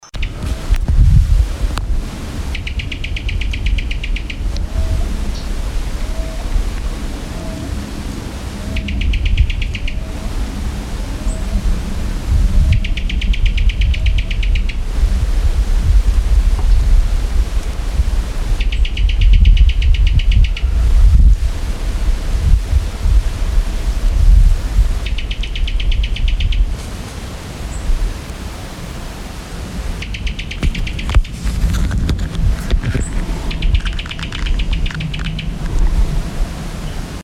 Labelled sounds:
Cuban Tody (Todus multicolor)
- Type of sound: song
- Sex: male
- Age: adult
- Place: Playa Larga, Cienaga de Zapata, Matanzas, Cuba
- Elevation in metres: 10
- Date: 2021-01-10 07:00